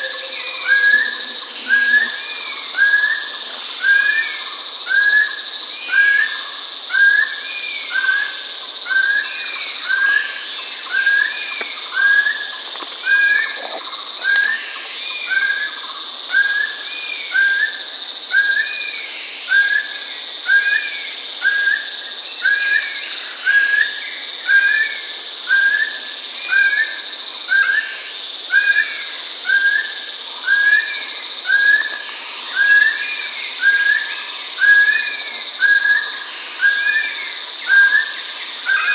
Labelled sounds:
Rufous-collared Kingfisher (Actenoides concretus)
- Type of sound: song